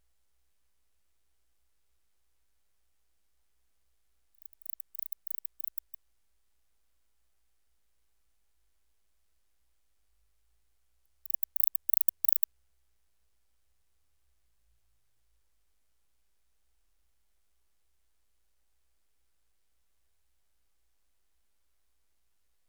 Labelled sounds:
Balkan Saw Bush-cricket (Barbitistes yersini)
- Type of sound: calling song